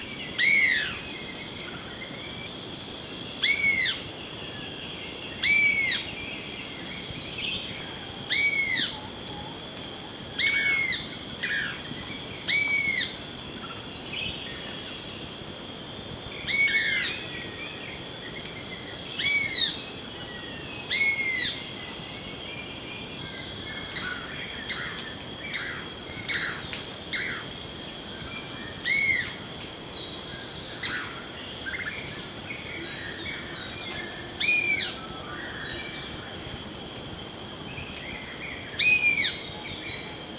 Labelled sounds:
Black-and-yellow Broadbill (Eurylaimus ochromalus)
- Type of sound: call
- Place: Bukit Teresek, Malaysia National Park (near Kuala Tahan), Pahang, Malaysia
- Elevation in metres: 320
- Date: 1984-05-01 10:00